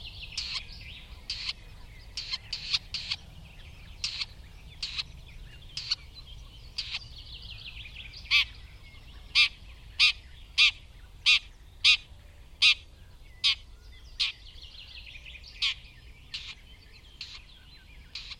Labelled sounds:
Red-backed Shrike (Lanius collurio)